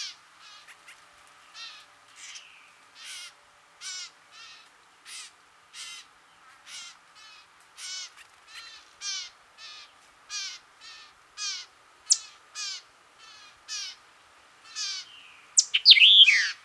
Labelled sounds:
White-eyed Vireo (Vireo griseus)